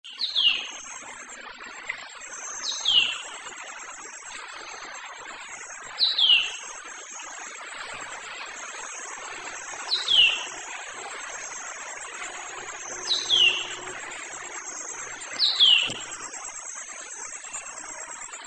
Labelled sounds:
White-throated Shrike-Tanager (Lanio leucothorax)
- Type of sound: call
- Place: Braulio Carillo National Park, Costa Rica
- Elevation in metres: 50
- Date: 1992-04-04